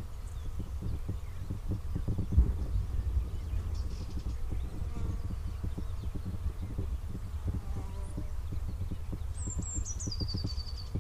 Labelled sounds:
Eurasian Blue Tit (Cyanistes caeruleus)
- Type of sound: song